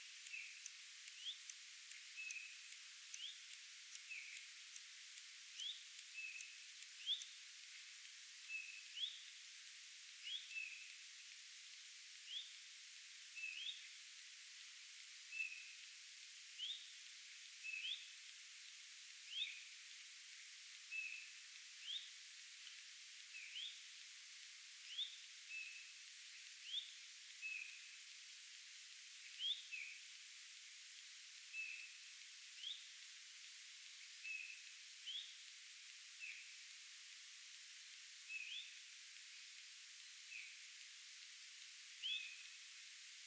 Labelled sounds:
Eurasian Bullfinch (Pyrrhula pyrrhula)
- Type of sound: call